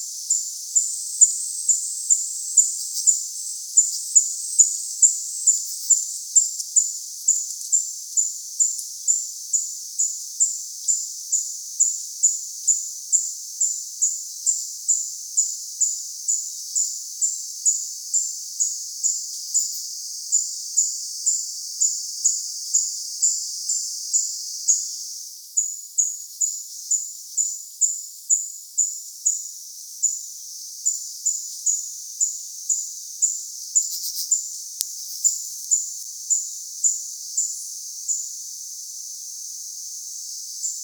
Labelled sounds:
Pemba Sunbird (Cinnyris pembae)
- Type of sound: call